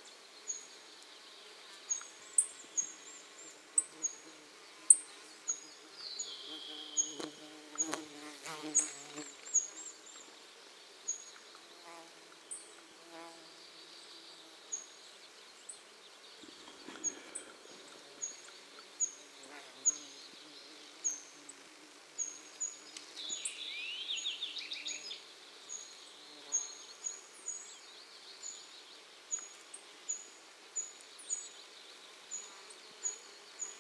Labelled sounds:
Yellow-browed Bunting (Emberiza chrysophrys)